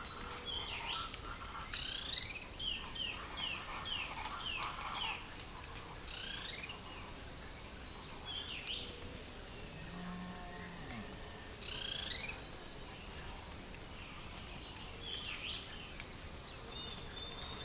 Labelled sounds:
Black-tailed Myiobius (Myiobius atricaudus)